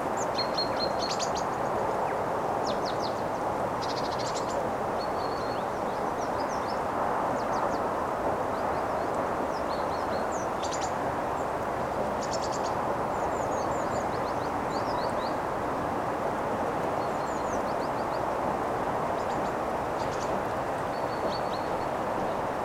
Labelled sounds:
Great Tit (Parus major)
- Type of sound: call